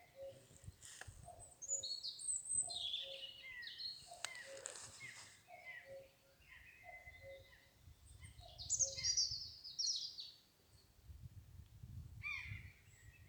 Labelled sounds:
Common Buzzard (Buteo buteo)
- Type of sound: alarm call